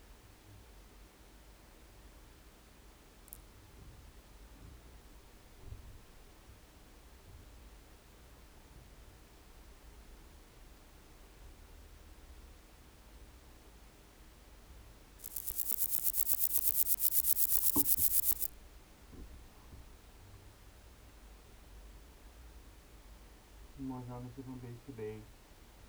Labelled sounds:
Corsican Grasshopper (Chorthippus corsicus)
- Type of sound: calling song
- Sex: male
- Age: adult
- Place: Corsica, Col de Vergio, 28VII2006, France
- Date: 2006-08-26 13:40
- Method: studio recording
- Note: male B